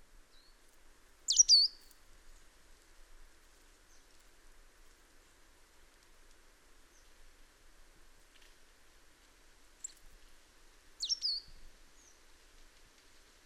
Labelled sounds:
Coal Tit (Periparus ater)
- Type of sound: song